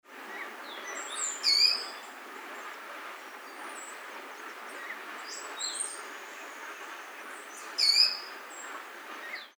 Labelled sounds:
Brown-banded Antpitta (Grallaria milleri)
- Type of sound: call
- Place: Reserva Rio Blanco, Aguas de Manizales, Manizales, Colombia
- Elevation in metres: 2200
- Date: 2017-02-02 07:01